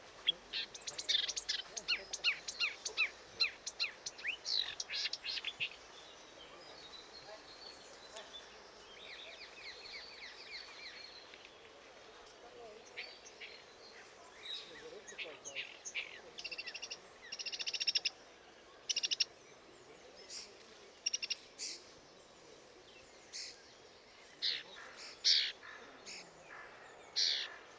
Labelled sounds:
Marsh Warbler (Acrocephalus palustris)
- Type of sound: song
- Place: Gif-sur-Yvette, Essonne, Île-de-France, France
- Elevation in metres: 60
- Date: 2020-05-21 09:00